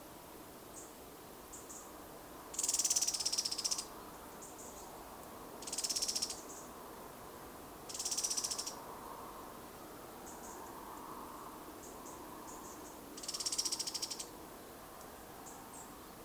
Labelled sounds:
Cetti's Warbler (Cettia cetti)
- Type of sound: alarm call
- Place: Gâvres, Morbihan, Bretagne, France
- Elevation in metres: 0
- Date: 2020-10-14 10:30